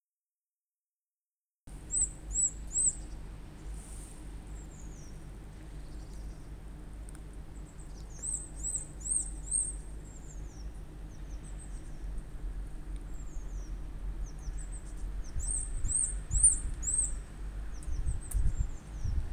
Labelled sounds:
Eurasian Nuthatch (Sitta europaea)
- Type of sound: call
- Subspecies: europaea
- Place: Botkyrka, Botkyrka Municipality, Stockholms län, Sweden
- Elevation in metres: 60
- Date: 2024-03-20 13:43